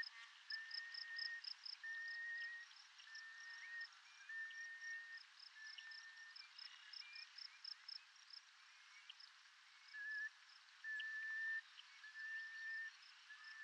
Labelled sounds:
Long-billed Curlew (Numenius americanus)